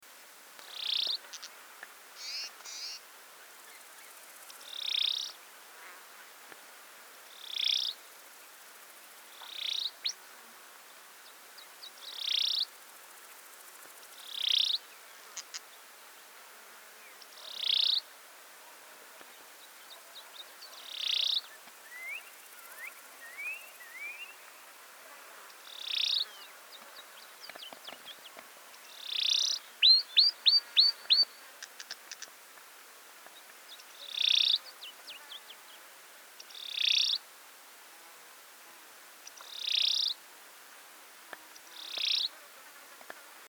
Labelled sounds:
Wailing Cisticola (Cisticola lais)
- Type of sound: song
- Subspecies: lais
- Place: nr Daggakraal, Pixley Ka Seme Local Municipality, Eastvaal District Council, Mpumalanga, South Africa
- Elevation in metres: 1800
- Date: 2019-11-04 09:08